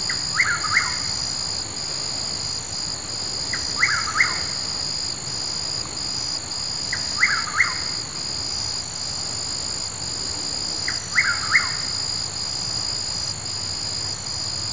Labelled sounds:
Chuck-will's-widow (Antrostomus carolinensis)
- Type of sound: call